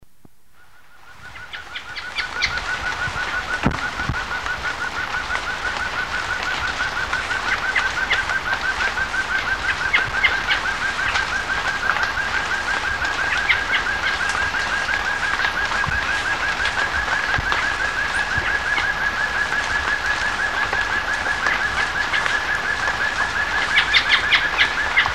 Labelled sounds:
Barred Antthrush (Chamaeza mollissima)
- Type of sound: song
- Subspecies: mollissima
- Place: Entre La Romelia y El Planchon (PNN Munchique), Charguayaco, Vereda La Romelia, Mpio El Tambo, Cauca, Colombia
- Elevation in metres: 2300
- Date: 2000-09-27